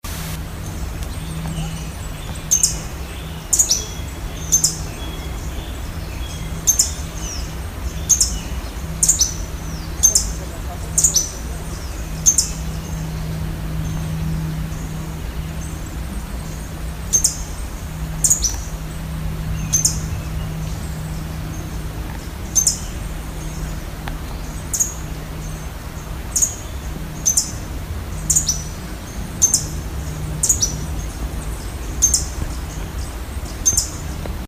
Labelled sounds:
Lesser Violetear (Colibri cyanotus)
- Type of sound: call
- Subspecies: cyanotus
- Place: Reserva Rio Blanco, Aguas de Manizales, Manizales, Colombia
- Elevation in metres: 2600
- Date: 2016-10-25 16:30
- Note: About 30ft away in some low bushes lining a road. Amplified with Audacity